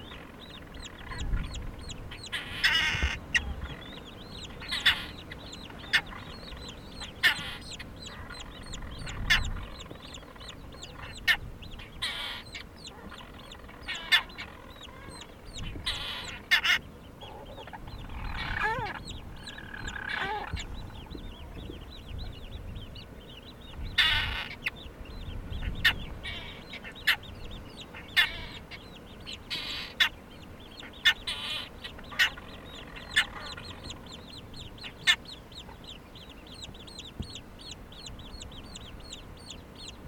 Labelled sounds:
European Storm Petrel (Hydrobates pelagicus)